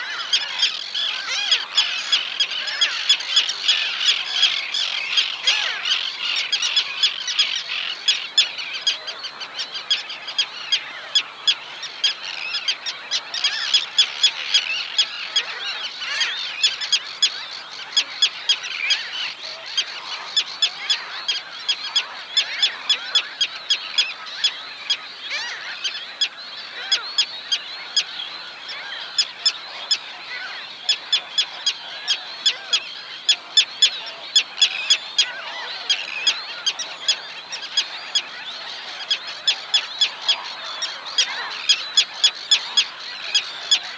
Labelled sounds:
Common Tern (Sterna hirundo)